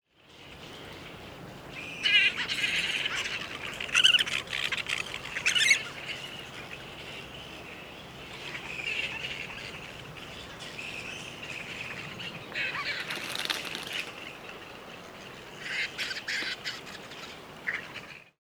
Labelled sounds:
Gray-headed Flying Fox (Pteropus poliocephalus)
- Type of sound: social call
- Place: Spring Creek Reserve, Kiama, New South Wales, Australia
- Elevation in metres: 0
- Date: 2017-11-05 09:30
- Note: Calls from a colony